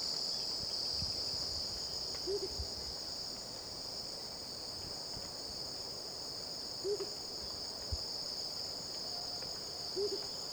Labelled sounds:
Rufous Motmot (Baryphthengus martii)
- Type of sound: song